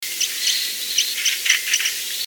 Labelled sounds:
Red Crossbill (Loxia curvirostra)
- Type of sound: flight call
- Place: Korantberget, Sweden
- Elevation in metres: 260
- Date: 2022-02-05 14:23